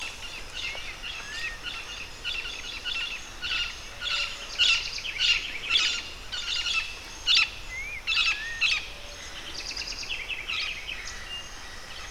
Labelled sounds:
Dusky Parrot (Pionus fuscus)
- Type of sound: call
- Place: Rio Grande area, Bolivar, Venezuela
- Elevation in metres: 100
- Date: 2002-07-23 06:00
- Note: ID certainty 100%. (Archiv. tape 151 side A track 14 seq. A)